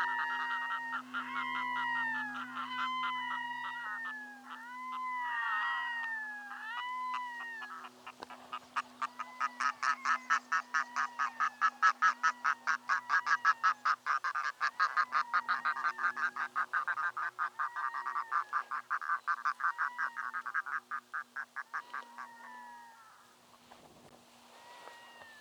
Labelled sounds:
Red-throated Loon (Gavia stellata)